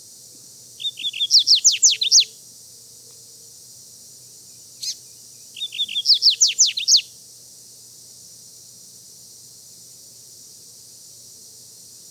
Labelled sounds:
Double-collared Seedeater (Sporophila caerulescens)
- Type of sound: song
- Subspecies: caerulescens
- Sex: male
- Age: adult
- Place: Canal do Camboatá, Niterói, Rio de Janeiro, Brazil
- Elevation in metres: 0
- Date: 2022-01-19 07:00